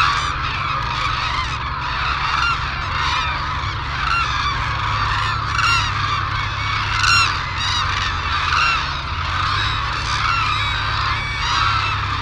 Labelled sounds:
Hooded Crane (Grus monacha)